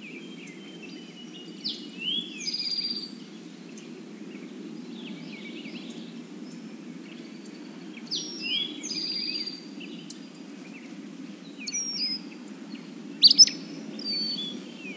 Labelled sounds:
Acadian Flycatcher (Empidonax virescens)
- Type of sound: song